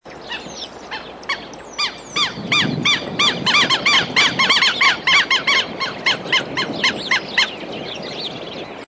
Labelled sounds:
Southern Lapwing (Vanellus chilensis)
- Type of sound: song
- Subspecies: lampronotus
- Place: Porteiras, Altinho, Pernambuco, Brazil
- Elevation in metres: 460
- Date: 2005-12-26 15:30